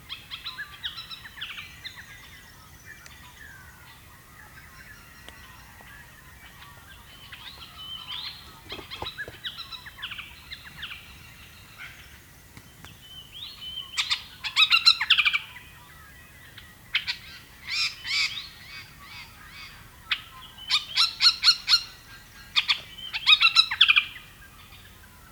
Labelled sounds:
Purple-gaped Honeyeater (Lichenostomus cratitius)